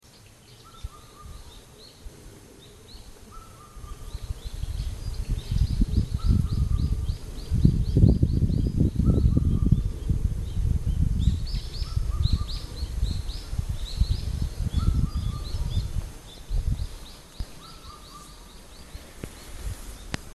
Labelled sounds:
Indian Cuckoo (Cuculus micropterus)
- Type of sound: song
- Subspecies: micropterus
- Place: Gakhwa Reservoir, Gakhwa-dong, Gwangju, South Korea
- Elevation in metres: 150
- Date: 2014-05-25 08:30